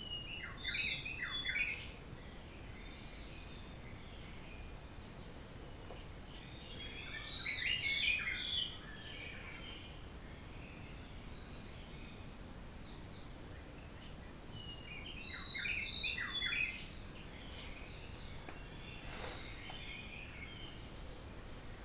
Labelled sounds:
White-browed Robin-Chat (Cossypha heuglini)
- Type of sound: song